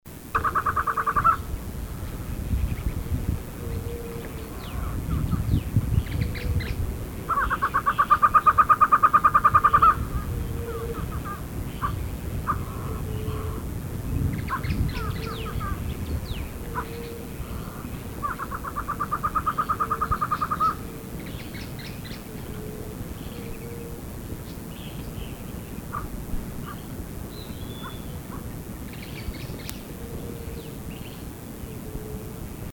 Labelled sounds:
Collared Antshrike (Thamnophilus bernardi)
- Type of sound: song
- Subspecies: bernardi
- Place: Guayas: Colinas de Engunga, Ecuador
- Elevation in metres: 100
- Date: 1992-07-24